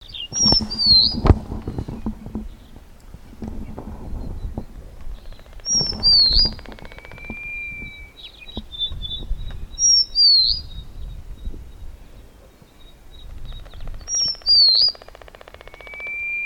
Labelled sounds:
Rufous-naped Lark (Mirafra africana)
- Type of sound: call
- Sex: male
- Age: adult
- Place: Langberg area, Jagewrsfontein, Free State, South Africa
- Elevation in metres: 1300
- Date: 2021-10-23 10:30